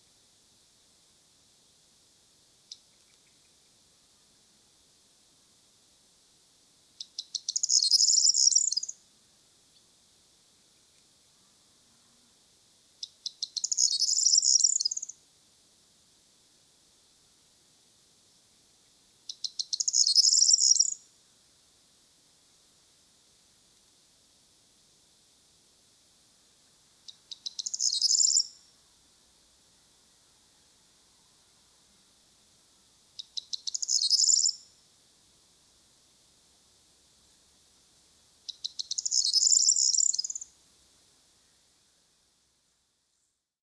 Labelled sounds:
Corn Bunting (Emberiza calandra)
- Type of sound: song